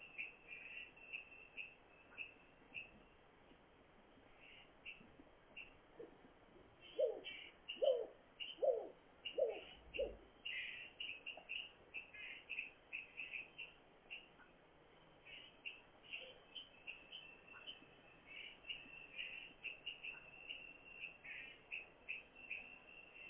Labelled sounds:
Mottled Owl (Strix virgata)
- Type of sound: song